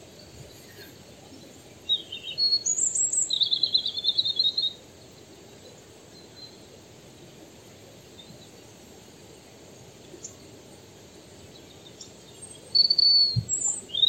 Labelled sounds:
European Robin (Erithacus rubecula)
- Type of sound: song
- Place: Soto del Real - Reserva de la biosfera Cuencas altas de los ríos Manzanares, Lozoya y Guadarrama, Spain
- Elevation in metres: 1000
- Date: 2020-03-13 12:39